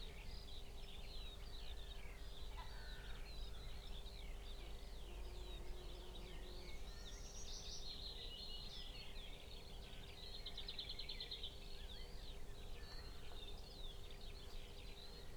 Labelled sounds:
Willow Warbler (Phylloscopus trochilus)